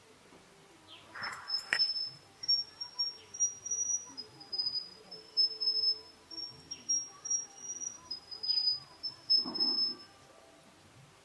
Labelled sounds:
Spotted Elachura (Elachura formosa)
- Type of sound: song
- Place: Near Tiwari Gaon, Arunachal Pradesh, India
- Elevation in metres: 1400
- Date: 2015-11-23 12:00